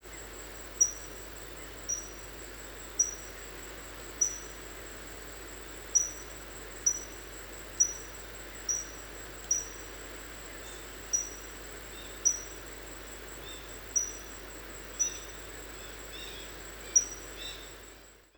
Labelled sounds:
Pale-legged Leaf Warbler (Phylloscopus tenellipes)
- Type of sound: call
- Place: Cat Tien National Park, Cochinchina, Vietnam
- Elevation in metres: 70
- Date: 2013-01-01 15:35